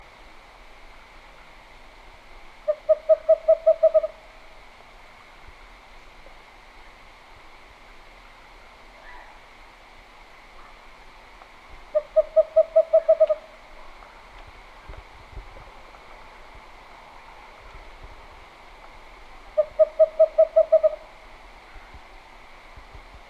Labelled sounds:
Western Screech Owl (Megascops kennicottii)
- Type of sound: song
- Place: Julian area, CA, United States
- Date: 2007-02-20 19:50
- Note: ID certainty 100%. (Archiv. tape 501 side A track 58 seq. A)